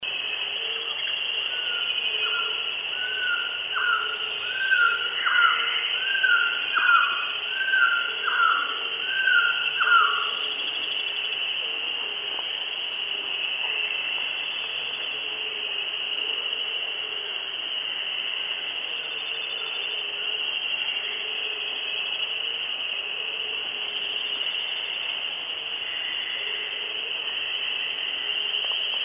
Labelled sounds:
White-tipped Quetzal (Pharomachrus fulgidus)
- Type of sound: song
- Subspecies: festatus
- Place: RNA El Dorado, Sierra de Santa Marta, Magdalena, Colombia
- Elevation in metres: 1960
- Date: 2012-04-16 07:27